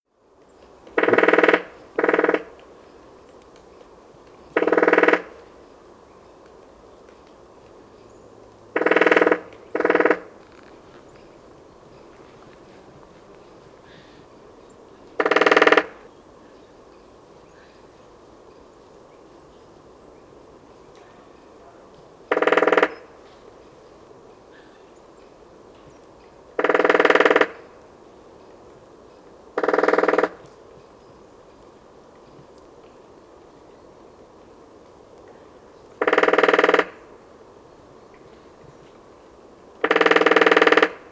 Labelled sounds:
Lesser Spotted Woodpecker (Dryobates minor)
- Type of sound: drumming
- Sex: female
- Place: Driebergen-Rijsenburg, Utrechtse Heuvelrug, Utrecht, Netherlands
- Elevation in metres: 10
- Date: 2021-01-08 13:18